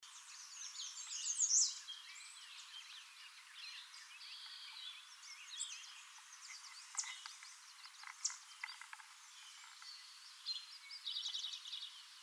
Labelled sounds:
American Redstart (Setophaga ruticilla)
- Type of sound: song
- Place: Cranberry Lake Park, Oakland County, Michigan, United States
- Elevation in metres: 300
- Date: 2016-05-12 09:30